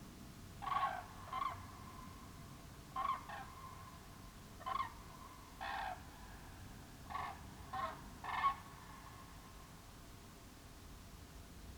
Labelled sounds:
Common Crane (Grus grus)
- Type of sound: nocturnal flight call